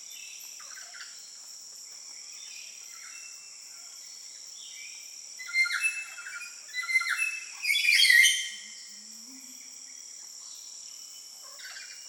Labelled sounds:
Black-capped Lory (Lorius lory)
- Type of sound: call